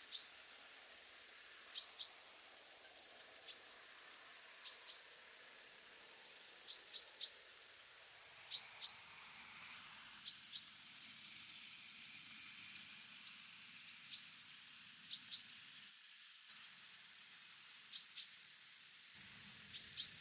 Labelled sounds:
Great Tit (Parus major)